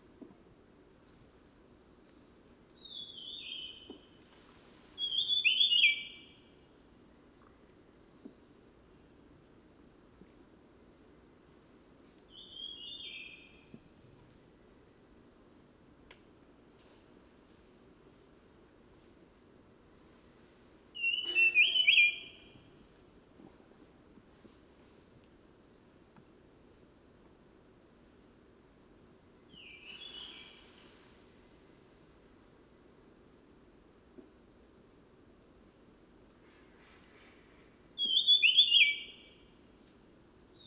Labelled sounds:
Dusky Fulvetta (Schoeniparus brunneus)
- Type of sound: song